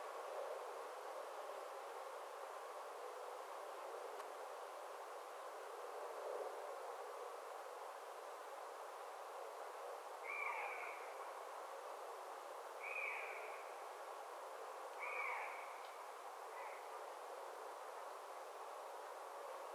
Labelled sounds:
Eurasian Jay (Garrulus glandarius)
- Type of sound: call